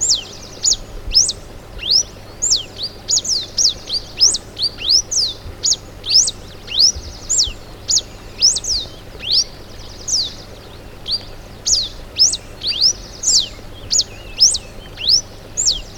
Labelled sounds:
Ringed Warbling Finch (Microspingus torquatus)